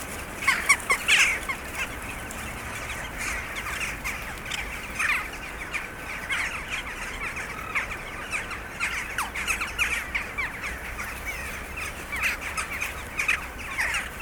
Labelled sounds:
Western Jackdaw (Coloeus monedula)
- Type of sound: call